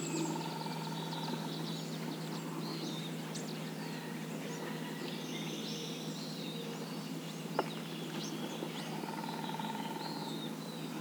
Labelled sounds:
Bewick's Wren (Thryomanes bewickii)